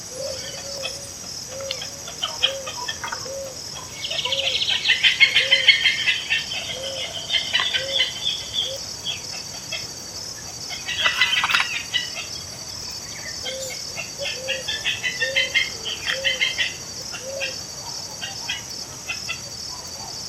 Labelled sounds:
Grey-cowled Wood Rail (Aramides cajaneus)
- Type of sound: alarm call, call
- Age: adult
- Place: Reserva do Setor Sítio de Recreio Caraíbas-Goiânia, Goiás, Brazil
- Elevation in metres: 750
- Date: 2022-04-01 6:51